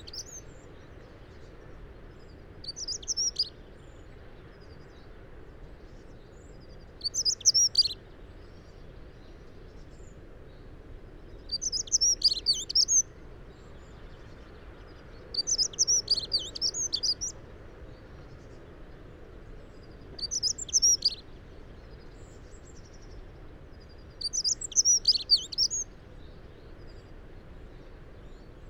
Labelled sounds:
Dunnock (Prunella modularis)
- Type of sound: song